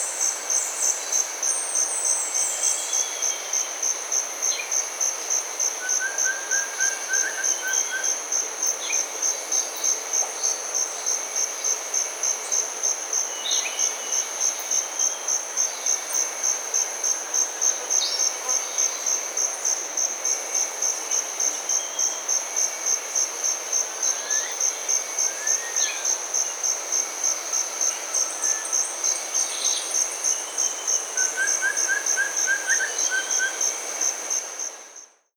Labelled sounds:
Wing-barred Piprites (Piprites chloris)
- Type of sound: song